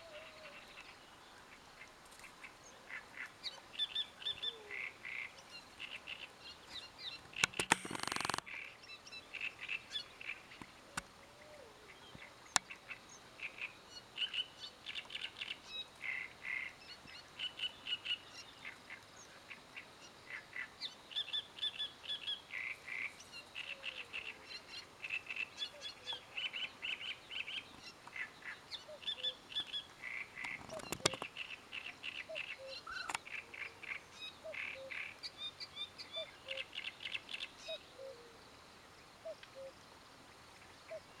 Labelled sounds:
Great Reed Warbler (Acrocephalus arundinaceus)
- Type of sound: song